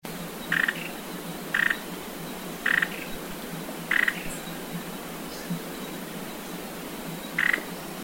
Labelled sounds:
Ochre-faced Tody-Flycatcher (Poecilotriccus plumbeiceps)
- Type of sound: song
- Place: FLONA da Ipanema, Ipero, Brazil
- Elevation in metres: 550
- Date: 2011-05-17 08:00